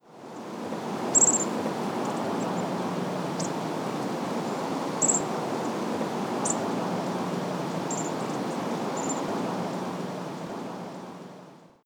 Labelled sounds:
American Bushtit (Psaltriparus minimus)
- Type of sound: song
- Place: California (near Morongo Valley), San Bernardino County, California, United States
- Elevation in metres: 750
- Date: 2017-02-17 10:40